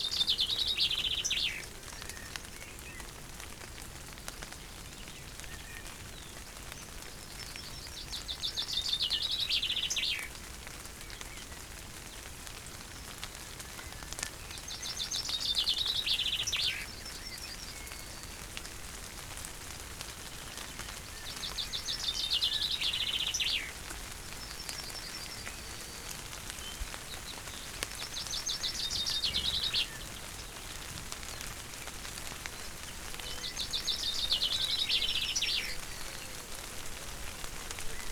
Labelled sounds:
Common Chaffinch (Fringilla coelebs)
- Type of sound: song